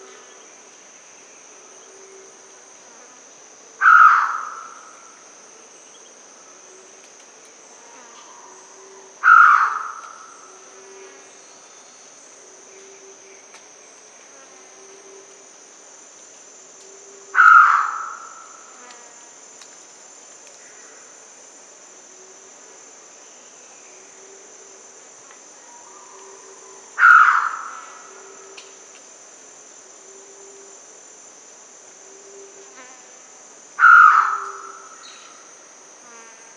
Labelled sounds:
Malayan Peacock-Pheasant (Polyplectron malacense)
- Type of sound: call